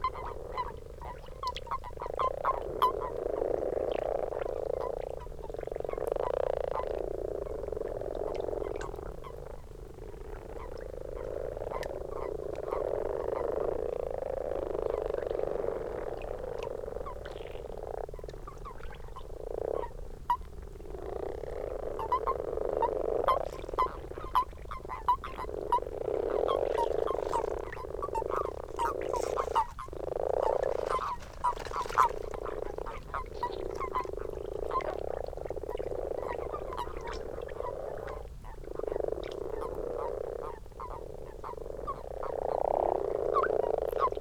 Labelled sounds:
Common Frog (Rana temporaria)
- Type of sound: advertisement call